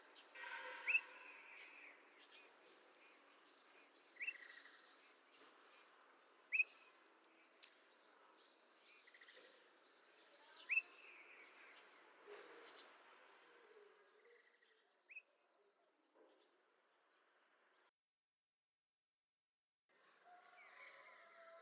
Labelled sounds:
Red-billed Starling (Spodiopsar sericeus)
- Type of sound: call